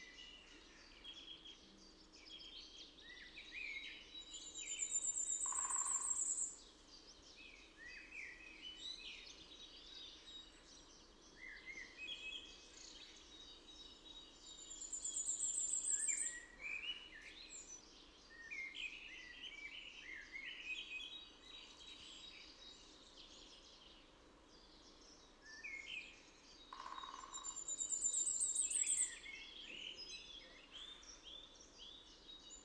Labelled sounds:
Common Firecrest (Regulus ignicapilla)
- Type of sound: song